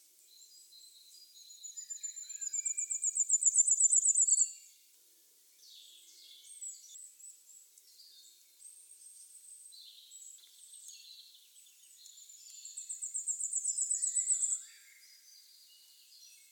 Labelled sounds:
Common Firecrest (Regulus ignicapilla)
- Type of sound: song
- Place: Raizeux, Yvelines, Île-de-France, France
- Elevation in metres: 130
- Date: 2021-04-12 17:00